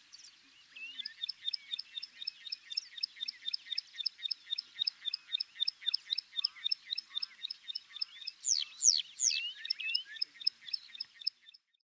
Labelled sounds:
Red-fronted Prinia (Prinia rufifrons)
- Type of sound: song